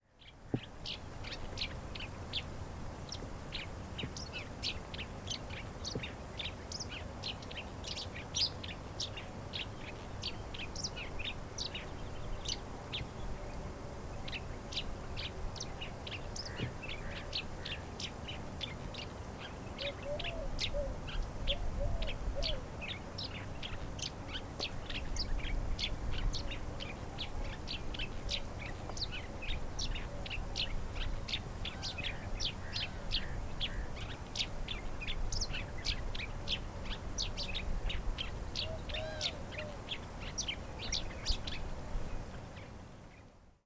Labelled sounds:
Yellow-throated Sparrow (Gymnoris xanthocollis)
- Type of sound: song
- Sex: male
- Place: Lulu Island, Abu Dhabi, United Arab Emirates
- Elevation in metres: 0
- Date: 2020-04-18 08:00
- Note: Migrant male singing from clump of ghaf trees